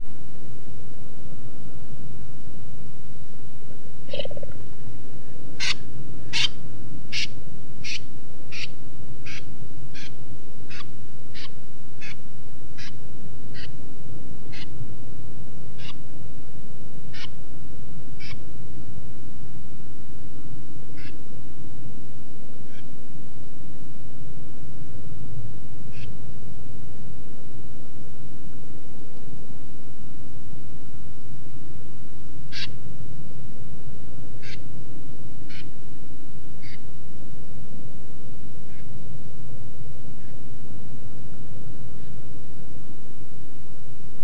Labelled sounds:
Common Snipe (Gallinago gallinago)
- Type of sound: nocturnal flight call
- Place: Tacumshane, Wexford, County Wexford, Ireland
- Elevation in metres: 0
- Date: 2022-01-17 19:35